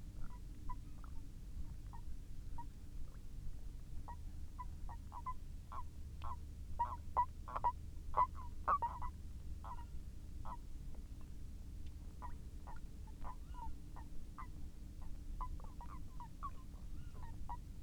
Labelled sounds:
Common Toad (Bufo bufo)
- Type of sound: advertisement call